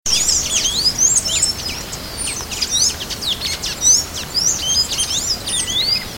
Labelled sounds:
Sayaca Tanager (Thraupis sayaca)
- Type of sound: song
- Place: Viçosa, Minas Gerais, Brazil
- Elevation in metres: 800
- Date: 2011-05-15 09:30